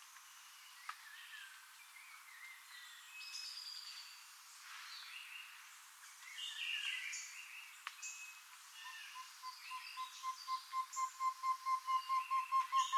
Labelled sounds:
Short-tailed Antthrush (Chamaeza campanisona)
- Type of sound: song